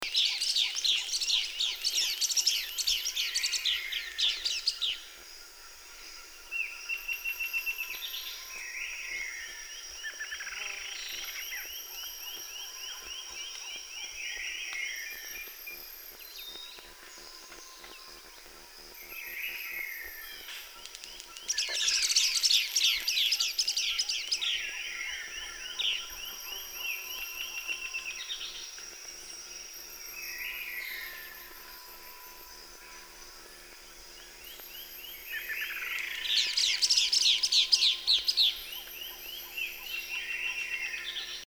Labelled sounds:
Three-striped Flycatcher (Conopias trivirgatus)
- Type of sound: song
- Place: Uruará, Uruará, Pará, Brazil
- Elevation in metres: 150
- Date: 2017-08-22 07:30